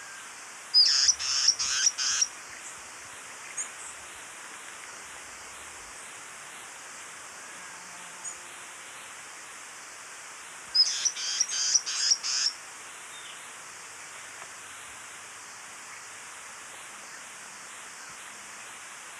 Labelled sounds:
Rufous-tailed Antbird (Drymophila genei)
- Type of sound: song